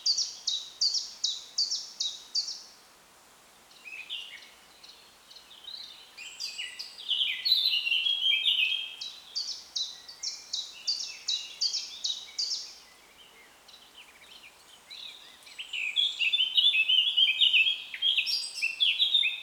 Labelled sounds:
Eurasian Blackcap (Sylvia atricapilla)
- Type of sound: song